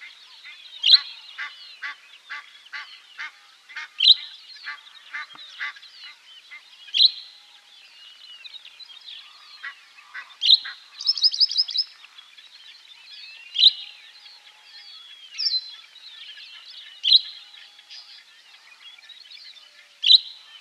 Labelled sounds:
Cape Sparrow (Passer melanurus)
- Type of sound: call